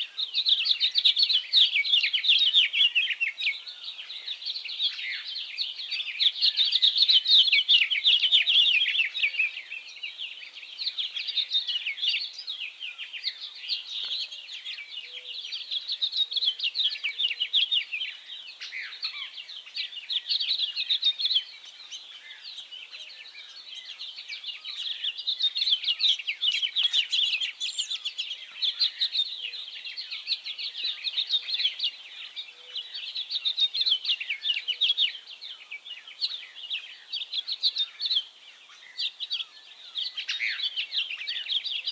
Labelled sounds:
House Finch (Haemorhous mexicanus)
- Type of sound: song